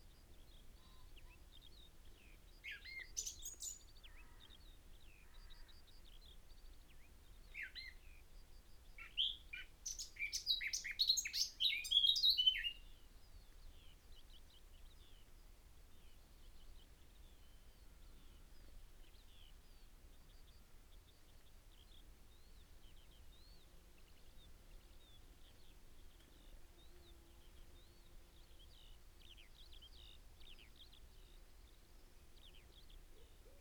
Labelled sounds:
Eurasian Blackcap (Sylvia atricapilla)
- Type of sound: song
- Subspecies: atricapilla
- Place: Ryedale District (near West Heslerton), North Yorkshire, England, United Kingdom
- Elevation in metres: 130
- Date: 2021-06-10 06:47